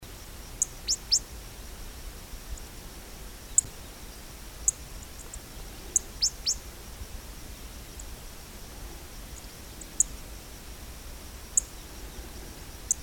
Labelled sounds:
Pampa Finch (Embernagra platensis)
- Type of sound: call
- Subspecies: olivascens
- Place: Catamarca: Salina Grande, Argentina
- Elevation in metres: 186
- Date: 2019-11-02 06:25